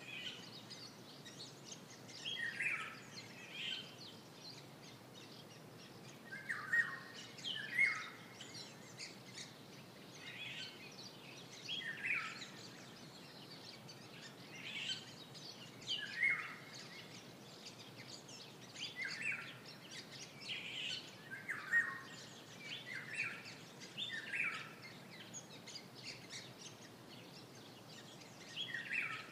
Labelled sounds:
Eurasian Golden Oriole (Oriolus oriolus)